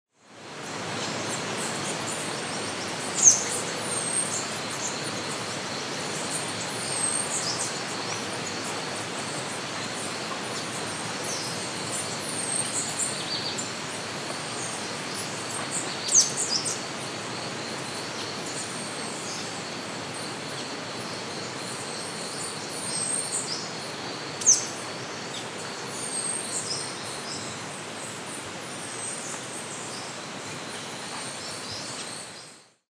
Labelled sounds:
White-shouldered Tanager (Loriotus luctuosus)
- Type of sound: call
- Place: Asa Wright Nature Centre, Trinidad & Tobago
- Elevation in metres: 280
- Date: 2019-02-16 11:30